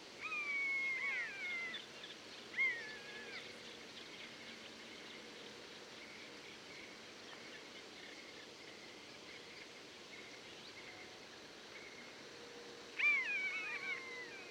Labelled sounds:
Common Buzzard (Buteo buteo)
- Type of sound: flight call